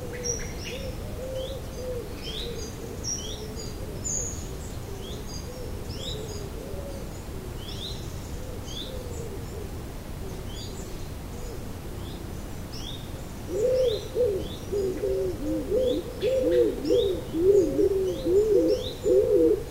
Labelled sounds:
Stock Dove (Columba oenas)
- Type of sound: song